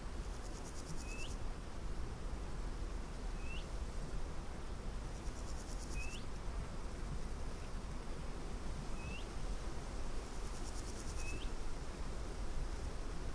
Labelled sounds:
Willow Warbler (Phylloscopus trochilus)
- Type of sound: call